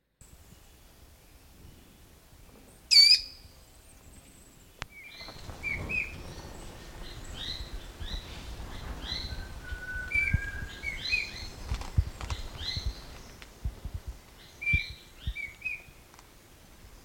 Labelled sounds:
Brown-banded Antpitta (Grallaria milleri)
- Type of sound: song
- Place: Reserva Hidrográfica, Forestal, y Parque Ecológico Río Blanco, El Desquite - La Navarra, Manizales, Caldas, Colombia
- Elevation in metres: 2870
- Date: 2001-07-18